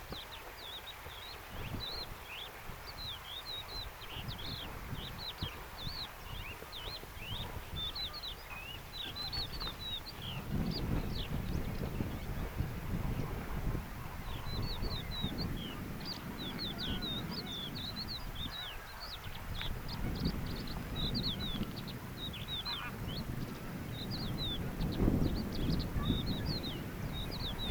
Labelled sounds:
Crested Lark (Galerida cristata)
- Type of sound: song
- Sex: male
- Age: adult
- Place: The Camargue, Bouches-du-Rhône, Provence-Alpes-Côte d'Azur, France
- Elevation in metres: 0
- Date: 2022-04-29 10:00